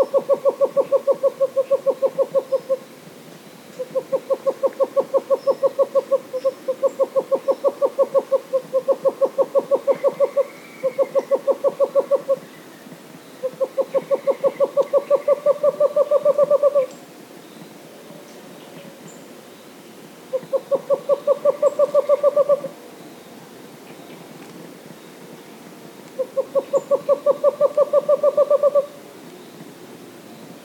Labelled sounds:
Western Screech Owl (Megascops kennicottii)